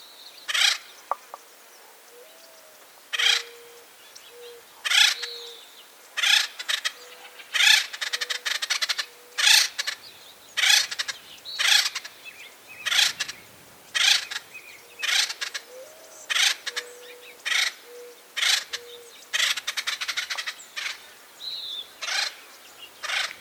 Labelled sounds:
Acorn Woodpecker (Melanerpes formicivorus)
- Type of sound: call
- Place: Lawrence Wood Picnic Area, Davis Mountains, Jeff Davis, Texas, United States
- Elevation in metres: 1800
- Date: 2011-08-01 11:40
- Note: Foraging Calls